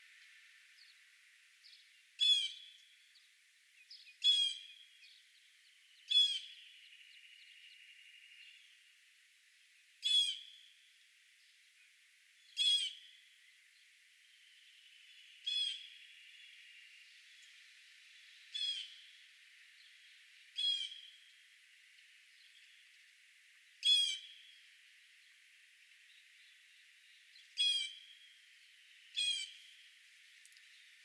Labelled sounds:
Northern Cardinal (Cardinalis cardinalis)
- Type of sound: song